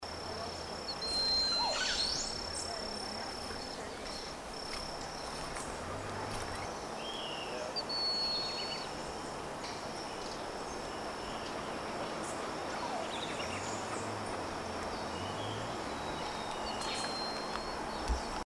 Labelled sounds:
Broad-winged Hawk (Buteo platypterus)
- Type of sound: call
- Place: Rancho Naturalista, Costa Rica
- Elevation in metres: 950
- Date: 2014-01-08 09:30